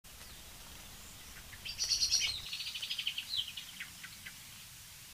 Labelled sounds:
Common Blackbird (Turdus merula)
- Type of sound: flight call
- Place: arroyo algarbe, hinojos, huelva, andalucía, Spain
- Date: 2016-01-14